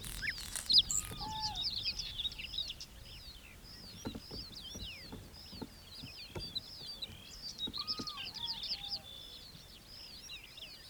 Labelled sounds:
Bluethroat (Luscinia svecica)
- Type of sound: song